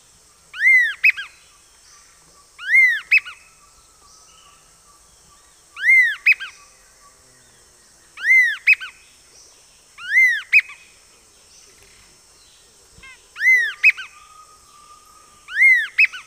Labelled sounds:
White-rumped Sirystes (Sirystes albocinereus)
- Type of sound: song